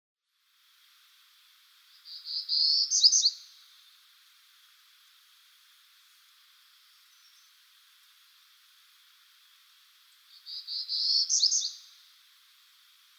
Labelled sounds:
Townsend's Warbler (Setophaga townsendi)
- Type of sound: song
- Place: Libby Dam area, Libby, Montana, United States
- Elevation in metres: 1000
- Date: 2011-06-03 14:08